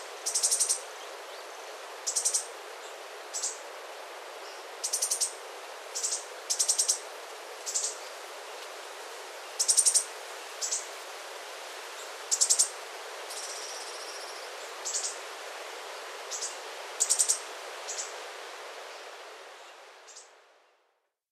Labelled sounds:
Squamate Antbird (Myrmoderus squamosus)
- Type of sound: call